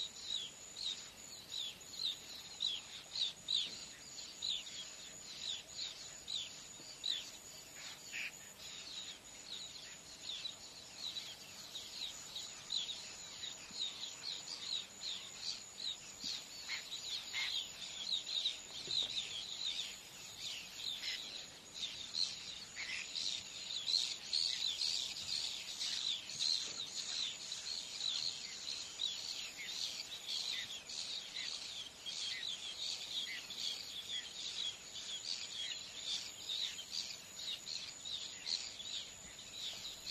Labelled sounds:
Whiskered Tern (Chlidonias hybrida)